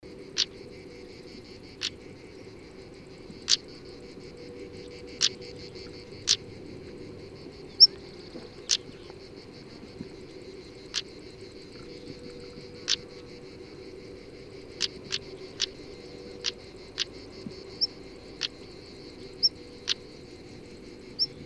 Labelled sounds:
European Stonechat (Saxicola rubicola)
- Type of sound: call
- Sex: female
- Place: Bellaguarda, Les Garrigues, Catalunya, Spain
- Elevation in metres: 650
- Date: 2018-07-15 10:00
- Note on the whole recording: Male near, calling. A very alarmed behavior suggests a probably breeding pair near the nesting place